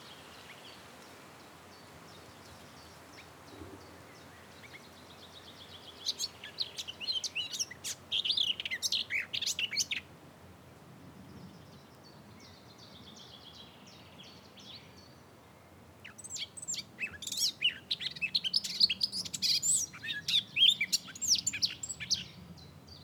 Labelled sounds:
Eurasian Blackcap (Sylvia atricapilla)